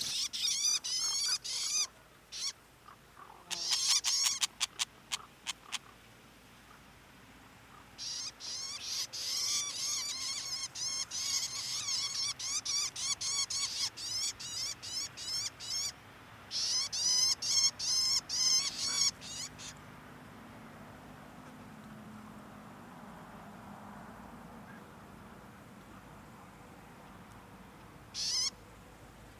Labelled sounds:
Red-backed Shrike (Lanius collurio)